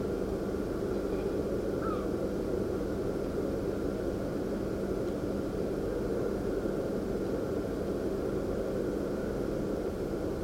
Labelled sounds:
Eurasian Bittern (Botaurus stellaris)
- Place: Avignon, Vaucluse, Provence-Alpes-Côte d'Azur, France
- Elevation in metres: 20
- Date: 2021-04-02 22:10